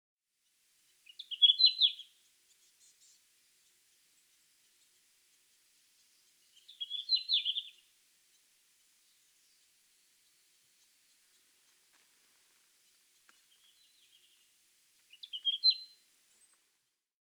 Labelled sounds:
Red-flanked Bluetail (Tarsiger cyanurus)
- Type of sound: song
- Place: Mount Fuji east side, Japan
- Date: 2015-05-20 7:30